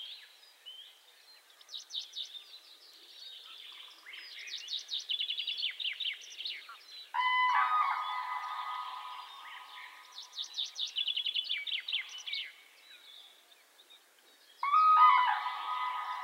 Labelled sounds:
Common Crane (Grus grus)
- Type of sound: song